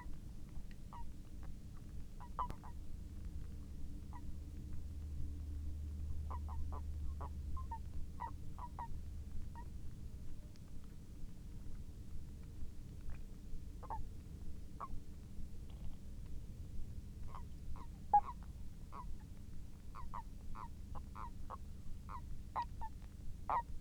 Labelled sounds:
Common Toad (Bufo bufo)
- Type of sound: advertisement call